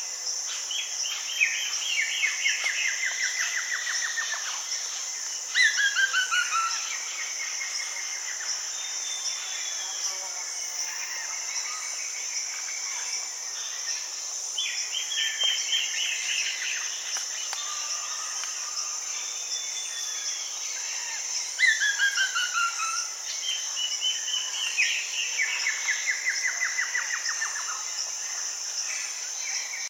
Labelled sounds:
Rufous Twistwing (Cnipodectes superrufus)
- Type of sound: song